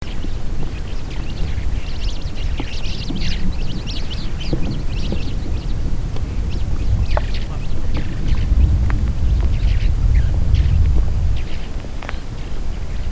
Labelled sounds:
Mediterranean Short-toed Lark (Alaudala rufescens)
- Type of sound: call
- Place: TIZOUGAGHINE, Errachidia Province, Morocco
- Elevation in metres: 1000
- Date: 2013-01-30 14:00